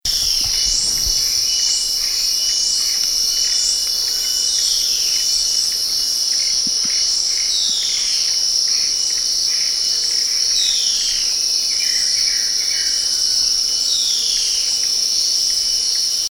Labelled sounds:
Black-spotted Bare-eye (Phlegopsis nigromaculata)
- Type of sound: song
- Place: Bella Flor, Nicolas Suarez, Pando Department, Bolivia
- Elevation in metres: 220
- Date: 2019-09-01 14:16
- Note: a distant song (buzzing) of an understory bird